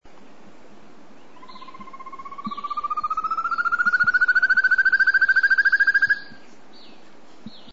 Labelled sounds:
Rufous-tailed Antthrush (Chamaeza ruficauda)
- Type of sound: song
- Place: Itatiaia National Park - Agulhas Negras road, Brazil